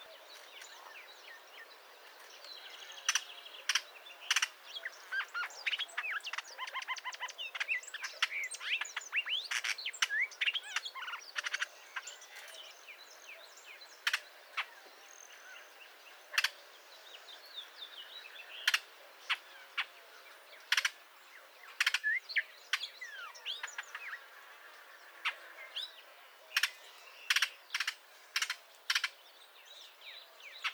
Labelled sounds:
Hooded Oriole (Icterus cucullatus)